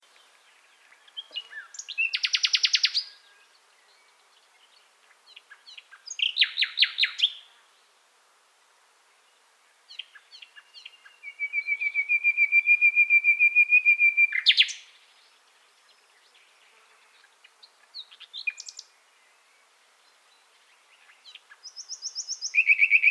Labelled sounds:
Common Nightingale (Luscinia megarhynchos)
- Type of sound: call, song
- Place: Lagorce, Ardèche, Auvergne-Rhône-Alpes, France
- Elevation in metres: 280
- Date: 2019-05-10 15:30